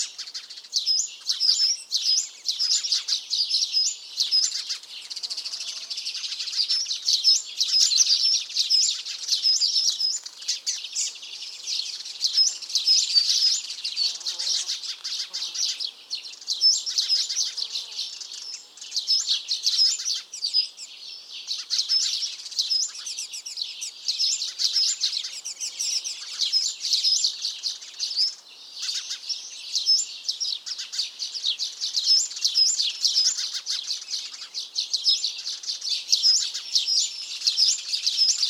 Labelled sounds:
Spanish Sparrow (Passer hispaniolensis)